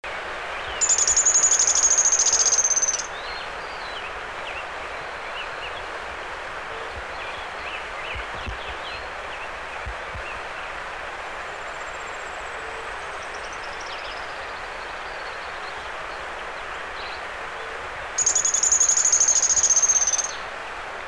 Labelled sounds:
White-barred Piculet (Picumnus cirratus)
- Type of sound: Song
- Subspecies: thamnophiloides
- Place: Chuquisaca: Cerro Palmarcito, Bolivia
- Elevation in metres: 2300
- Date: 1995-03-14
- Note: Ref.: NK CVIB 478-488